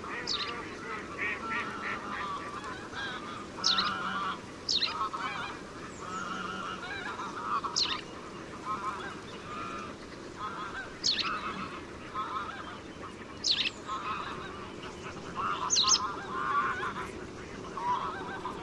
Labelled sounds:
White Wagtail (Motacilla alba)
- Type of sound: call